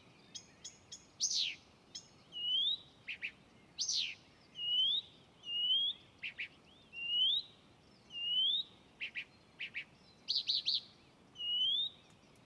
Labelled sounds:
Blyth's Reed Warbler (Acrocephalus dumetorum)
- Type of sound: song